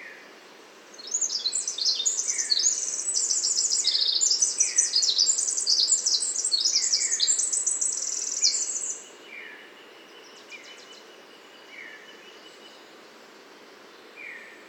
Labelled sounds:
Pacific Wren (Troglodytes pacificus)
- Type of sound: song